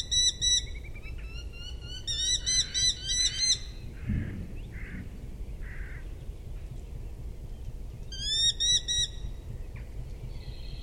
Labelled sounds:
Eurasian Hobby (Falco subbuteo)
- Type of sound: song